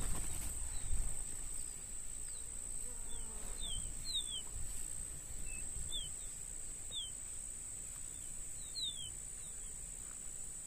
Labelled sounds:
Rufous-rumped Seedeater (Sporophila hypochroma)
- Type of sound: song